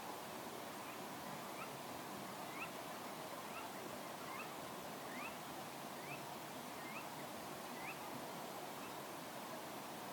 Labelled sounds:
Red Knot (Calidris canutus)
- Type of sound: flight call, nocturnal flight call
- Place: Goeree-Overflakkee (near Ooltgensplaat), Goeree-Overflakkee, Zuid-Holland, Netherlands
- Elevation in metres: 0
- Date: 2021-05-09 01:52
- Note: Himantopus himantopus? Feedback is welcome